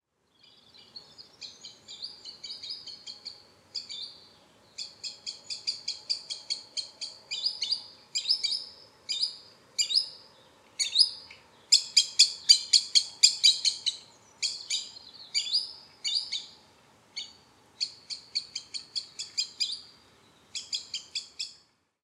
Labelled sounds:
Green Sandpiper (Tringa ochropus)
- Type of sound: alarm call
- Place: Kåddis, Umeå, Västerbottens län, Sweden
- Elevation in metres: 60
- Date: 2023-06-28 08:00